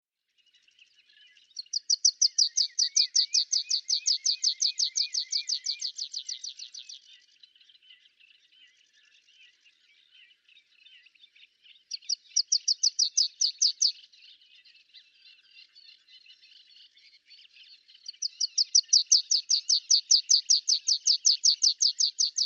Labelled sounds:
Meadow Pipit (Anthus pratensis)